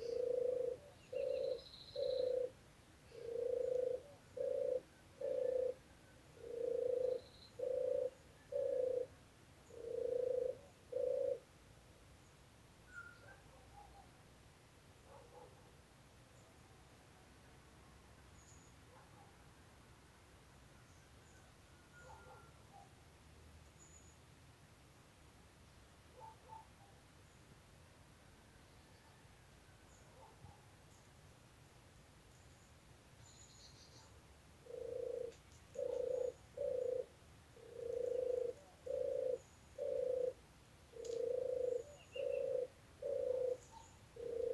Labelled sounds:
European Turtle Dove (Streptopelia turtur)
- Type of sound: song